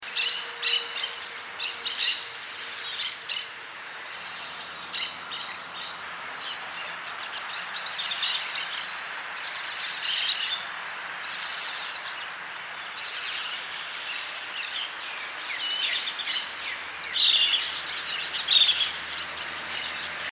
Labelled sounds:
Grey-cheeked Parakeet (Brotogeris pyrrhoptera)
- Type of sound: call
- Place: Manglares Churute NR, Guayas, Ecuador
- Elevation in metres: 30
- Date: 2018-03-23